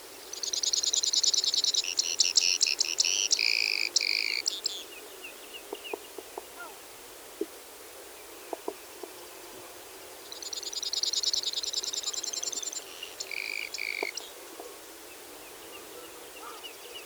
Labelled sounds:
Pechora Pipit (Anthus gustavi)
- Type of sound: song